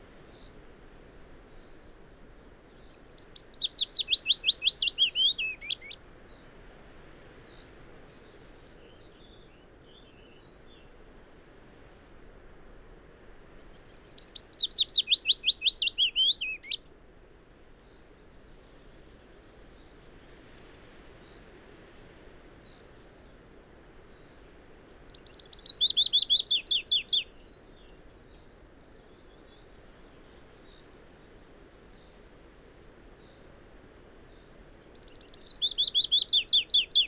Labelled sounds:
Willow Warbler (Phylloscopus trochilus)
- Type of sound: song
- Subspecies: trochilus
- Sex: male
- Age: adult
- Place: Ryedale District (near West Lutton), North Yorkshire, England, United Kingdom
- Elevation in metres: 90
- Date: 2022-05-12 07:39